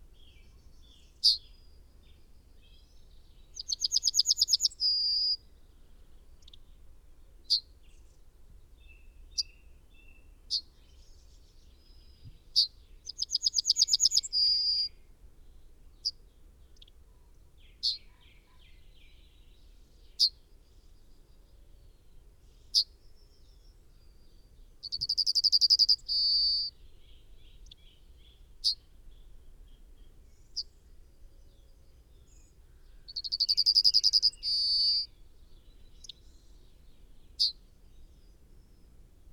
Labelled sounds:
Yellowhammer (Emberiza citrinella)